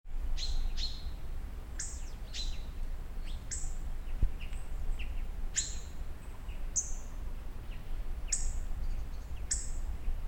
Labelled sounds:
Hawfinch (Coccothraustes coccothraustes)
- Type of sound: call
- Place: Gmina Iłowo-Osada (near Iłowo-Osada), działdowski, warmińsko-mazurskie, Poland
- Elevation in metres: 150
- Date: 2016-09-25 11:30